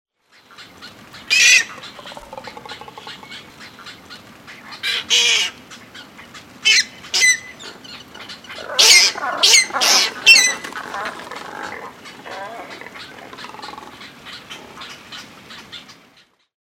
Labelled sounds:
Western Cattle Egret (Bubulcus ibis)
- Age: juvenile
- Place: Wakodahatchee Wetlands, Palm Beach County, Florida, United States
- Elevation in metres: 10
- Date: 2014-07-06 13:14
- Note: pair of near full-grown juveniles interacting on nest